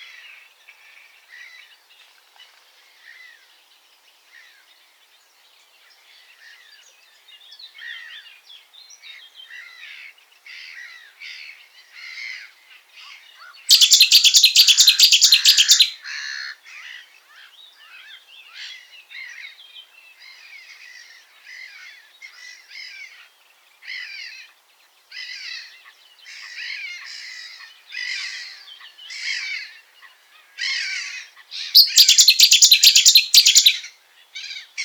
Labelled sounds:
Cetti's Warbler (Cettia cetti)
- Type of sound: song